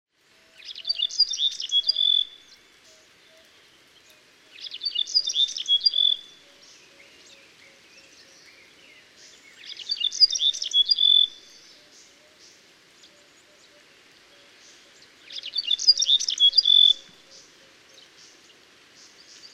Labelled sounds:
Brown-rumped Bunting (Emberiza affinis)
- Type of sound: song
- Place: Kiang West, Lower River, Gambia
- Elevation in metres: 40
- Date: 2018-06-22 10:00